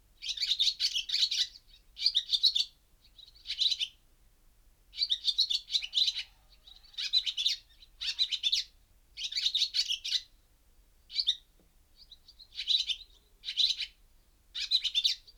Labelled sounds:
Barn Swallow (Hirundo rustica)
- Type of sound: song